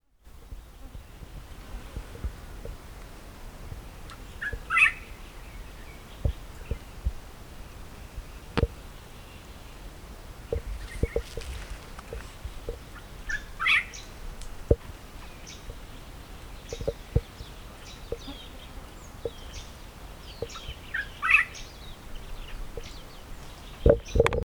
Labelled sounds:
Black-browed Greenbul (Arizelocichla fusciceps)
- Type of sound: call
- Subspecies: fusciceps
- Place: Malonga, Zomba, Southern Region, Malawi
- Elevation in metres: 1500
- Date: 2015-09-19 08:30